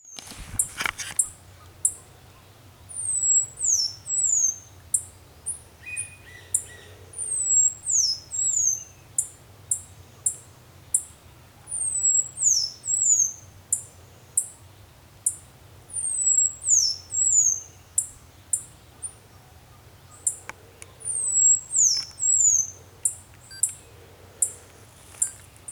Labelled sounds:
Half-collared Sparrow (Arremon semitorquatus)
- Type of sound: song
- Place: Morretes, Paraná, Brazil
- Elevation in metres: 30
- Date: 2016-10-28 07:30